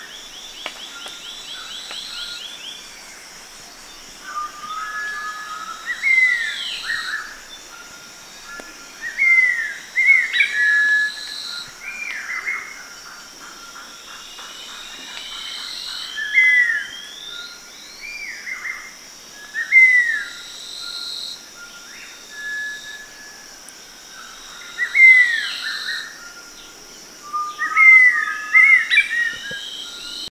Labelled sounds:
Cinnamon Attila (Attila cinnamomeus)
- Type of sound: canto